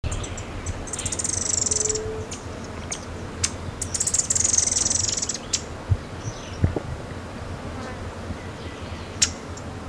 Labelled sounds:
Hooded Tanager (Nemosia pileata)
- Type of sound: call
- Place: Curaçá, Bahia, Brazil
- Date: 1997-08-01